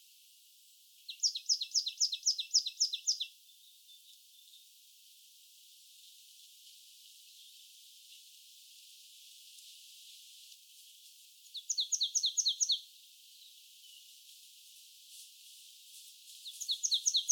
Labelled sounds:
Marsh Tit (Poecile palustris)
- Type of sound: song
- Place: Montardon, Pyrénées-Atlantiques, Aquitaine, France
- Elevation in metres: 200
- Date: 2021-04-03 17:30